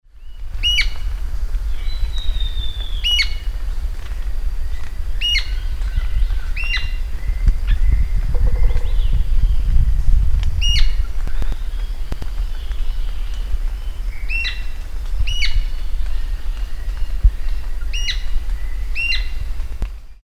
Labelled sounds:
Amazonian Royal Flycatcher (Onychorhynchus coronatus)
- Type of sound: call
- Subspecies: coronatus
- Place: ARCC, Madre de Dios, Peru
- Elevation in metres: 150
- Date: 2009-07-27 07:05